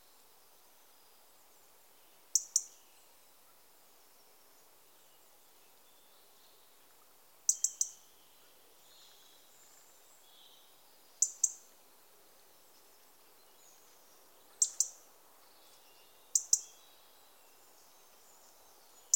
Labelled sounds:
European Robin (Erithacus rubecula)
- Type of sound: song